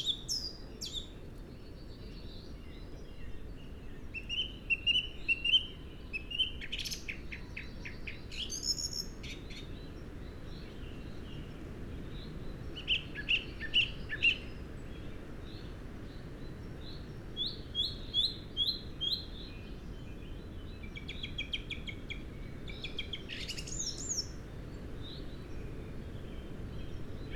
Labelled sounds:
Song Thrush (Turdus philomelos)
- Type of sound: song